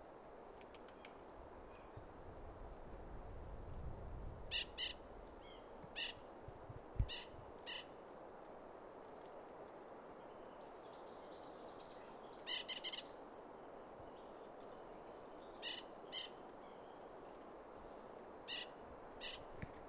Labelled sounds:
White-breasted Nuthatch (Sitta carolinensis)
- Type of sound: call